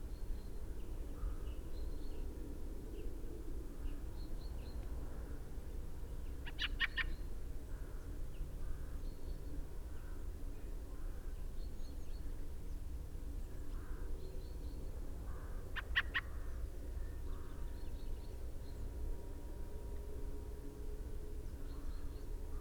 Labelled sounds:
Fieldfare (Turdus pilaris)